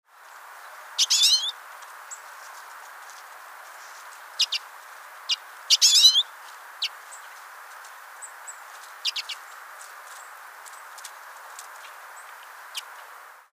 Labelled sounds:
Common Redpoll (Acanthis flammea)
- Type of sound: call
- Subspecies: flammea
- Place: Middle Wistula River, Poland
- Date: 2006-11-26 14:30
- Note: female, call in the break of feeding on shrubs